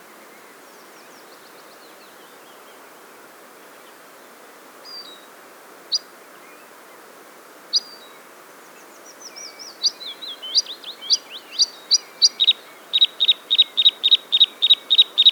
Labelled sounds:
Bluethroat (Luscinia svecica)
- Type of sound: song